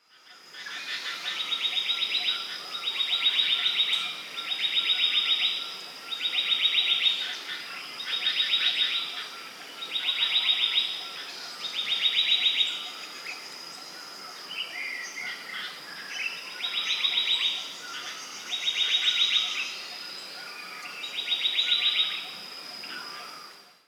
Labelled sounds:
Black-naped Monarch (Hypothymis azurea)
- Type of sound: song
- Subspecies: montana
- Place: Thikhong Substation, Thung Yai Naresuan Wildlife Sanctuary, Thailand
- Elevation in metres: 800
- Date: 2017-12-09 07:00